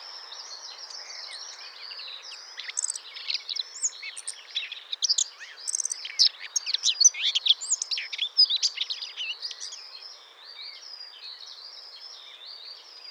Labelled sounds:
Common Whitethroat (Curruca communis)
- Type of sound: song
- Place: Davron, Yvelines, Île-de-France, France
- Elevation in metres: 110
- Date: 2020-04-16 07:00